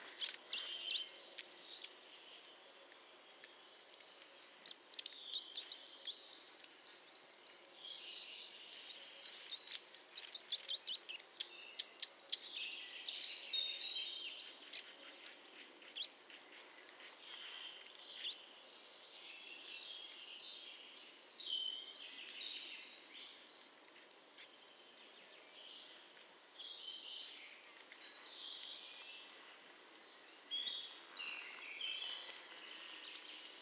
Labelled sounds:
Eurasian Nuthatch (Sitta europaea)
- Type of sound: alarm call, call
- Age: juvenile
- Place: Forêt Domaniale des Trois Pignons (near Arbonne-la-Forêt), Seine-et-Marne, Île-de-France, France
- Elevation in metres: 70
- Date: 2019-06-01 06:00